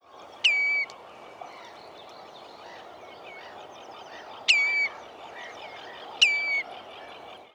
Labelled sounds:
Common Redshank (Tringa totanus)
- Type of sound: call
- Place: Lillskärsudden, Västerbottens län, Sweden
- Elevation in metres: 0
- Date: 2019-05-15 05:30